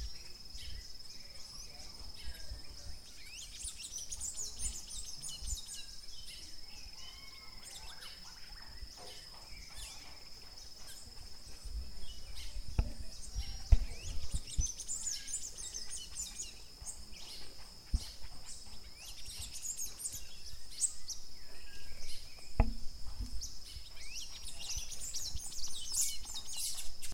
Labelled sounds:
Palm Tanager (Thraupis palmarum)
- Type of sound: call